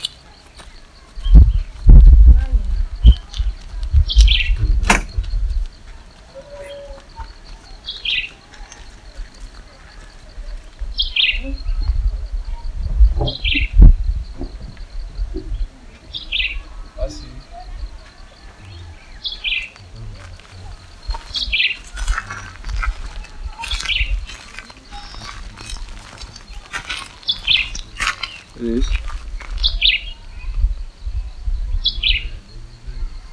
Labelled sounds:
Pulitzer's Longbill (Macrosphenus pulitzeri)
- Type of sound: call